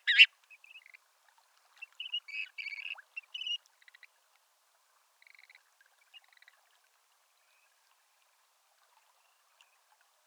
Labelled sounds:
Western Grebe (Aechmophorus occidentalis)